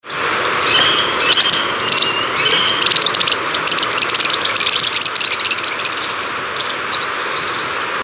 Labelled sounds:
Pacific Parrotlet (Forpus coelestis)
- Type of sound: flight call
- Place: Los Ríos: 'Río Palenque Science Center', Ecuador
- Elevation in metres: 300
- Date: 1992-09-18 15:30